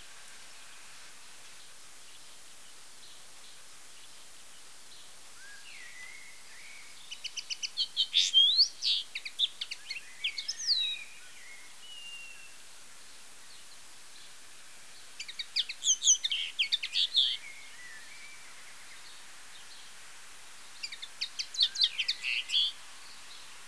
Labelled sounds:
Common Linnet (Linaria cannabina)